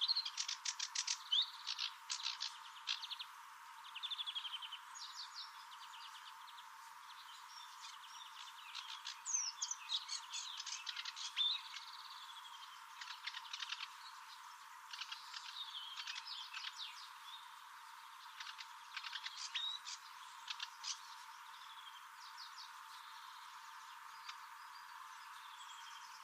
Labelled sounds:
Sedge Warbler (Acrocephalus schoenobaenus)
- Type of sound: song